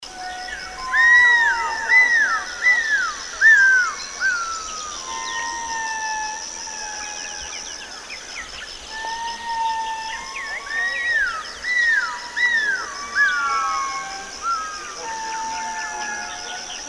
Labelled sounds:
Cuckoo Roller (Leptosomus discolor)
- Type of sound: song
- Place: Mantadia National Park, Moramanga, Toamasina, Madagascar
- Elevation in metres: 950
- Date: 2013-11-04 10:30